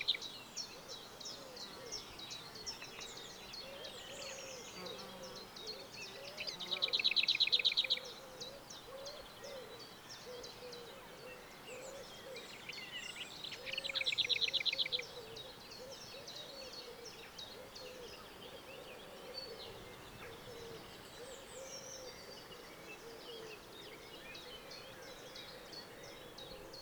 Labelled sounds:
Lesser Whitethroat (Curruca curruca)
- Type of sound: song